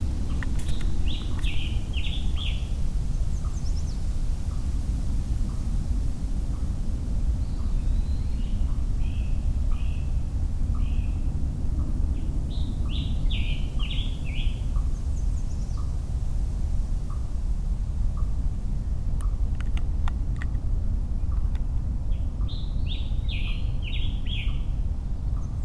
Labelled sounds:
Scarlet Tanager (Piranga olivacea)
- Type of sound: song
- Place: Hyland Lake Park Reserve - Recreation Area (near Bloomington), Hennepin County, Minnesota, United States
- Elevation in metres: 260
- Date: 2020-06-02 08:30